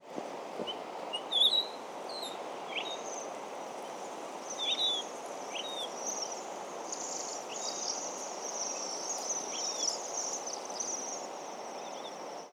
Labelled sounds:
Pine Grosbeak (Pinicola enucleator)
- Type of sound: flight call
- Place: Sönnerstgrundet, Umeå, Västerbottens län, Sweden
- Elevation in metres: 0
- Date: 2017-10-18 08:00